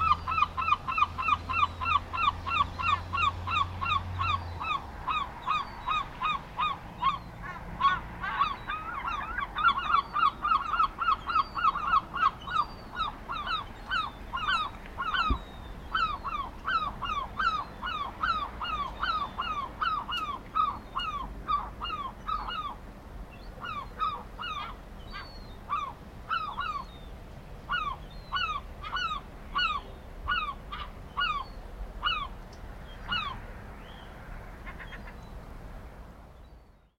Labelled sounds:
European Herring Gull (Larus argentatus)
- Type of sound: call